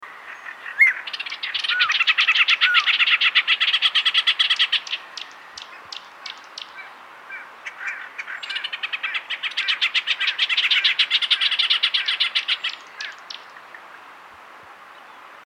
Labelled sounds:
Northern Brownbul (Phyllastrephus strepitans)
- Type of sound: call
- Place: Melka Ghuba, Oromia, Ethiopia
- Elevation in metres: 750
- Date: 2015-12-19